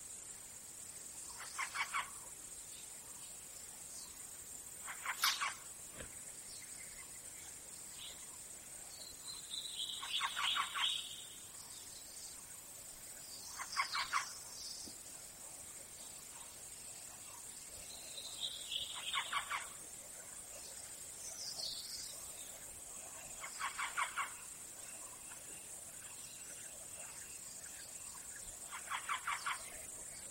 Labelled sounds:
Orange-breasted Trogon (Harpactes oreskios)
- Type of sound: song
- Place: Fraser's Hill, Pahang, Malaysia
- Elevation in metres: 1200
- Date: 2015-03-16 10:00